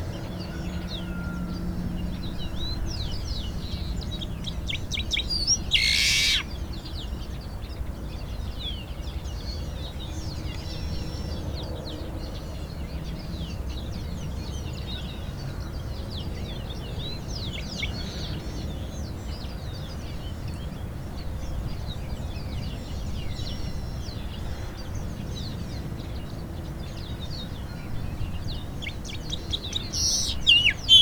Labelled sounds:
Long-tailed Meadowlark (Leistes loyca)
- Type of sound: song